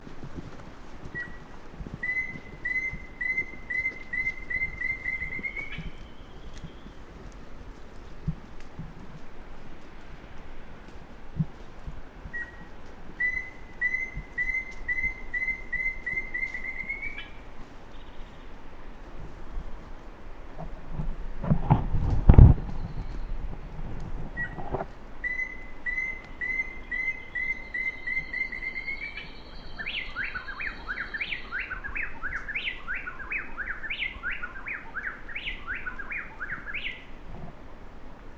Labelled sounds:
Chestnut-naped Antpitta (Grallaria nuchalis)
- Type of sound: song
- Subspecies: nuchalis
- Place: Reserva Tapichalaca, Sendero Jocotoco, Zamora Chinchipe, Zamora Chinchipe, Ecuador
- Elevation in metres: 2600
- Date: 2020-02-05 08:09